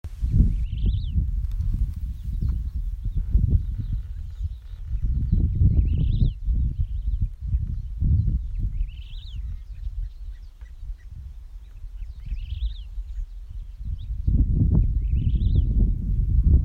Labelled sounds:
Levaillant's Cisticola (Cisticola tinniens)
- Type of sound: song
- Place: West Coast DC, West Coast DC, Western Cape, South Africa
- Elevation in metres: 10
- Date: 2019-09-20 13:30
- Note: Bird was calling near shrubby vegetation along ocean sand dunes. Did not see bird